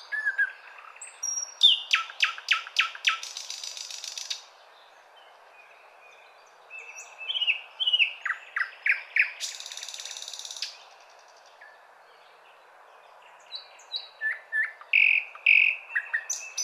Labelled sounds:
Thrush Nightingale (Luscinia luscinia)
- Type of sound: song